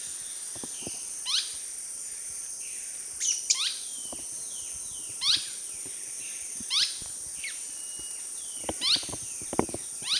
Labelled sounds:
Para Foliage-gleaner (Automolus paraensis)
- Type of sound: call